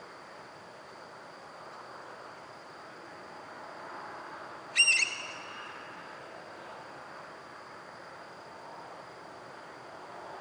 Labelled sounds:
Grey Plover (Pluvialis squatarola)
- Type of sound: nocturnal flight call
- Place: Premià de Mar, Spain
- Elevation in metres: 0
- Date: 2023-09-30 04:30